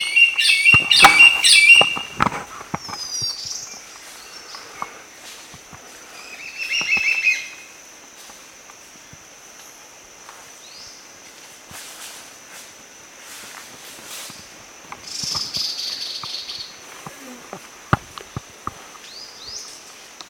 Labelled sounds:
Dusky Broadbill (Corydon sumatranus)
- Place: Phu Chong Na Yoi National Park, Thailand
- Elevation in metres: 240
- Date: 2021-07-01 13:30
- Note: Adults with young, food begging